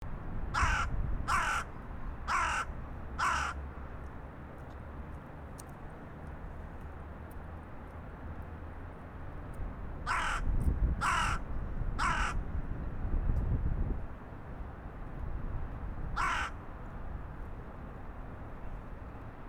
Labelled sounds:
Hooded Crow (Corvus cornix)
- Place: Cheboksary, gorod Cheboksary, Chuvashia 150 call, autumn type of cries number, Russian Federation
- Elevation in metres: 6
- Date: 2013-11-12 11:30